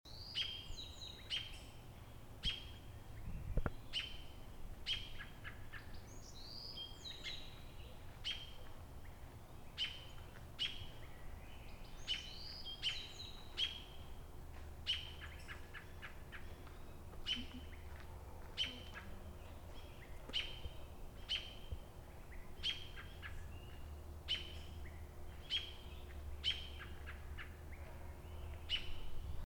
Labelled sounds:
American Robin (Turdus migratorius)
- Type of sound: call
- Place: Surrey, Greater Vancouver, British Columbia, Canada
- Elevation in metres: 20
- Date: 2020-06-16 20:30